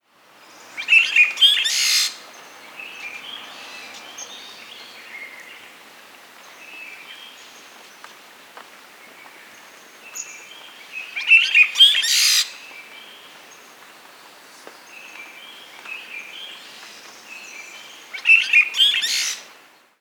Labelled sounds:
Reunion Bulbul (Hypsipetes borbonicus)
- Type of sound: call
- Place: Roche Merveilleuse, Cilaos, Reunion Island, France
- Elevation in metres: 1400
- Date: 2017-09-28 16:05